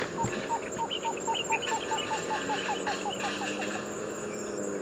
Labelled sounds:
Lesser Coucal (Centropus bengalensis)
- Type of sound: song
- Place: Dawu Township, Taiwan
- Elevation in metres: 60
- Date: 2021-03-29 17:00